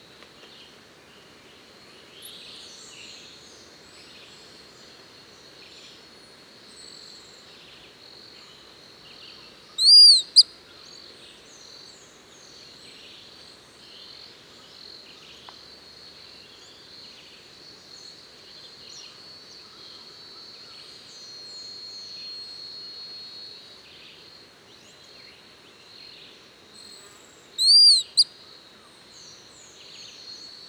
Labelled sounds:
Rufous-thighed Kite (Harpagus diodon)
- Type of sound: call